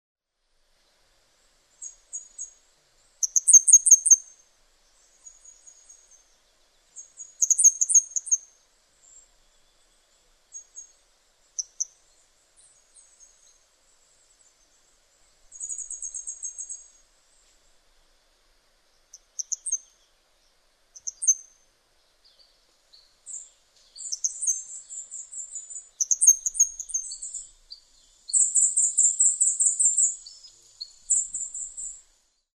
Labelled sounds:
Forest Fody (Foudia omissa)
- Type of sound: call, song
- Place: Ranomafana National Park, Fianarantsoa, Madagascar
- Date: 2012-10-20 16:00